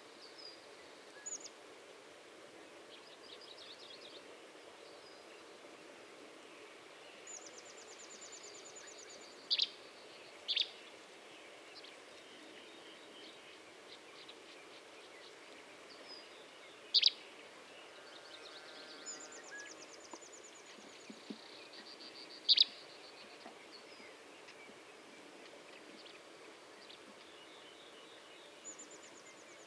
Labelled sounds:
American Grey Flycatcher (Empidonax wrightii)
- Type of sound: song